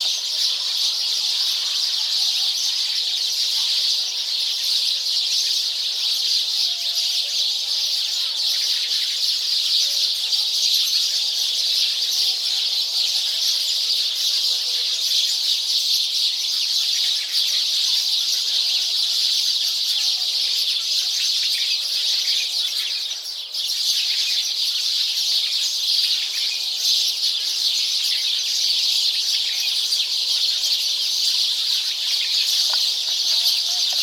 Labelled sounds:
House Sparrow (Passer domesticus)
- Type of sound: call
- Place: Sawai Madhopur, Bharatpur Division, Rajasthan, India
- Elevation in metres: 260
- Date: 2023-02-24 06:30
- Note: Large flock roosting in bamboo and bushes next to Heritage Haveli Hotel